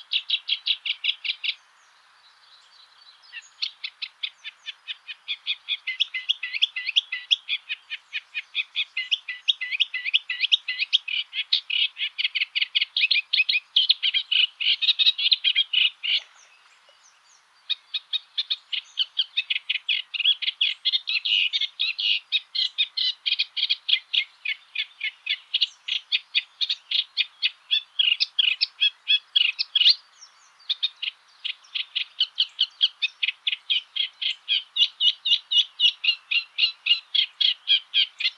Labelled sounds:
Eurasian Reed Warbler (Acrocephalus scirpaceus)
- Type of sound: song